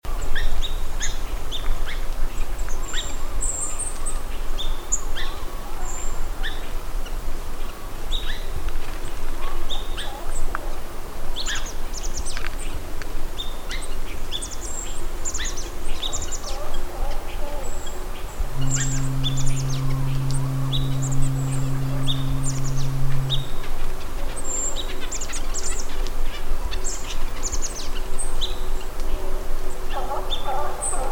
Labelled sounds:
Hammond's Flycatcher (Empidonax hammondii)
- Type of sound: call
- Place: Rocky Point Bird Observatory, Metchosin, Vancouver Island, BC, Canada
- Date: 2012-09-03 06:55